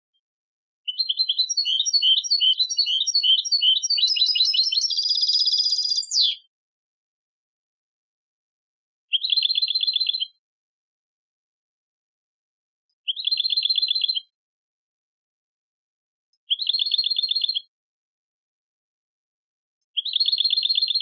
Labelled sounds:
European Goldfinch (Carduelis carduelis)
- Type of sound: song
- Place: Başakşehir, İstanbul, Turkey
- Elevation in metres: 130
- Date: 2017-03-07 07:00